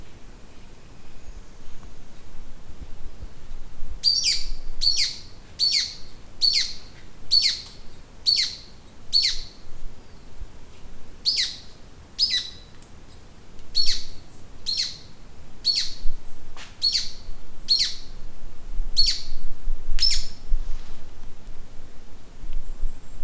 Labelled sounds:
Golden-crowned Flycatcher (Myiodynastes chrysocephalus)
- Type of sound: call
- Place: Parque Chicaque, Cundinamarca, Colombia
- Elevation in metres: 2600
- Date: 2016-03-27 08:00